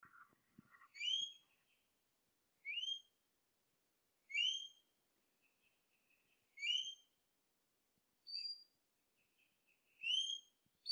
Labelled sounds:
Indochinese Green Magpie (Cissa hypoleuca)
- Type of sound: call
- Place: Khao Soi Dao Tai, Khao Soi Dao Wildlife Sanctuary, Tambon Thap Sai, Amphoe Pong Nam Ron, Chang Wat Chanthaburi, Thailand
- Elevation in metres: 1500
- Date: 2005-01-08 08:00
- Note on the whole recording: No modifcation; 2 birds calling; moving through canopy of hill evergreen forest; range 40 m